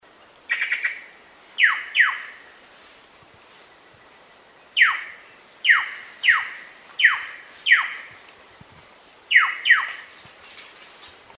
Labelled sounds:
Azure-naped Jay (Cyanocorax heilprini)
- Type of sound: call
- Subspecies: heilprini
- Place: Ceima Cachiveira, Mitú, Colombia
- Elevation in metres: 190
- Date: 2014-03-19